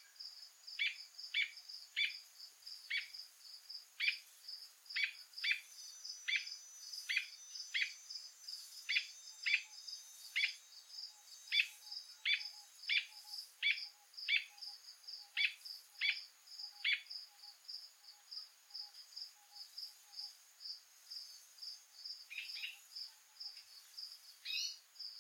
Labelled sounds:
Grey-backed Camaroptera (Camaroptera brevicaudata)